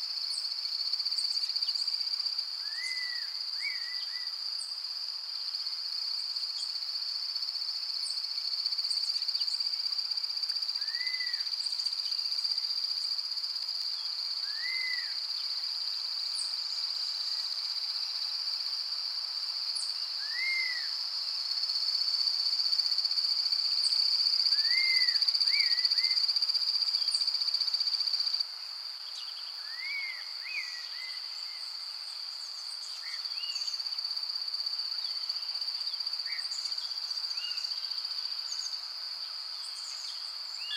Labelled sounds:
Ochraceous Attila (Attila torridus)
- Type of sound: call